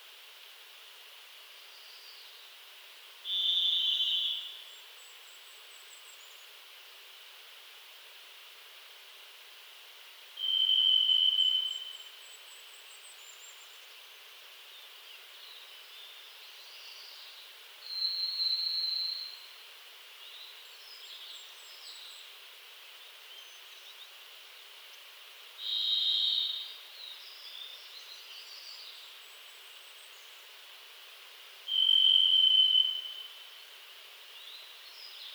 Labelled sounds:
Varied Thrush (Ixoreus naevius)
- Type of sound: song